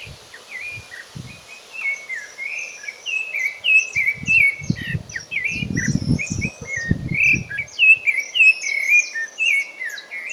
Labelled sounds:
Rufous-bellied Thrush (Turdus rufiventris)
- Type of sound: song